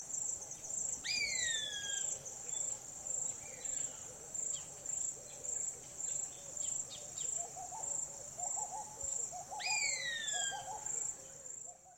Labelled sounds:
Lizard Buzzard (Kaupifalco monogrammicus)
- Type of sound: call
- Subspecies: monogrammicus
- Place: Sinématiali, Korhogo, Savanes District, Ivory Coast
- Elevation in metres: 320
- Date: 2017-07-06 06:30